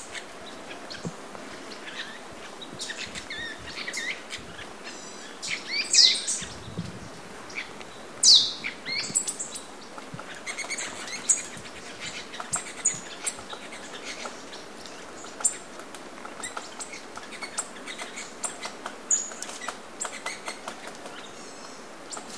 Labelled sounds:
Nutting's Flycatcher (Myiarchus nuttingi)
- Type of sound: call